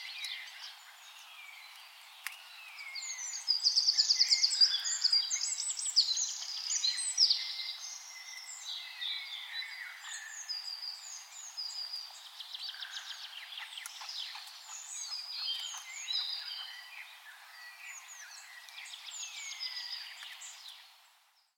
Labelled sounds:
Eurasian Jay (Garrulus glandarius)